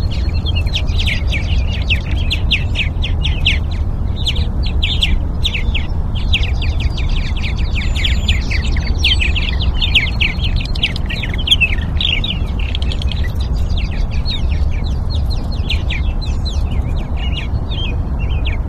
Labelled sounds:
Purple Martin (Progne subis)